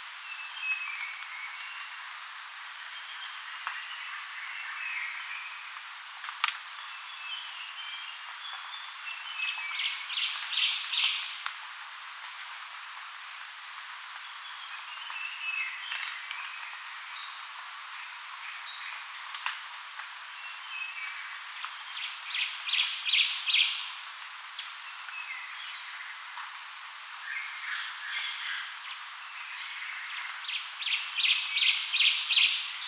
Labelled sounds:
Evergreen Forest Warbler (Bradypterus lopezi)
- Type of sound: song